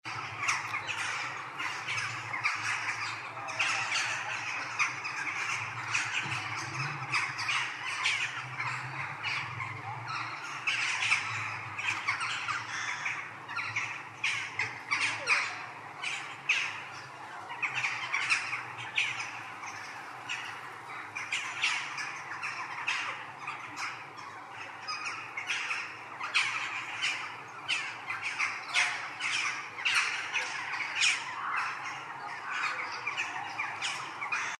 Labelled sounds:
Western Jackdaw (Coloeus monedula)
- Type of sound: call
- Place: Uppsala, Sweden
- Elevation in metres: 50
- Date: 2011-06-21 20:45